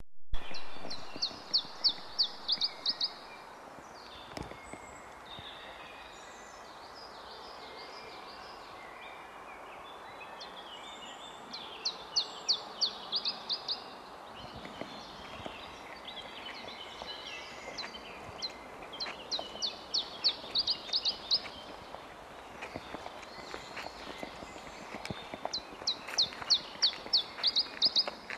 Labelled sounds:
Iberian Chiffchaff (Phylloscopus ibericus)
- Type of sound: song
- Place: Freudenstadt-Kniebis, Lammweg, Baden-Wurttemberg, Germany
- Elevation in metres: 950
- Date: 2013-05-18 17:46
- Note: Could this be an Iberian Chiffchaff or just a Common? Any comments welcome!